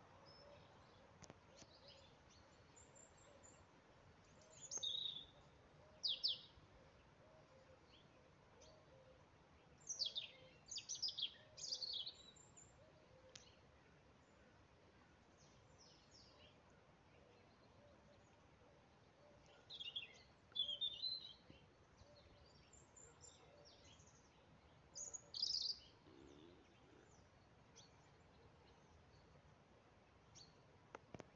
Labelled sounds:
European Robin (Erithacus rubecula)
- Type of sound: song